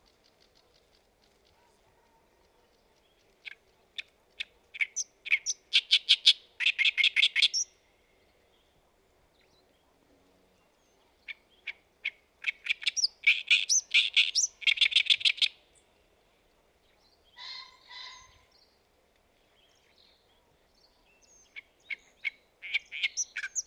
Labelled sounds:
Oriental Reed Warbler (Acrocephalus orientalis)
- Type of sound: song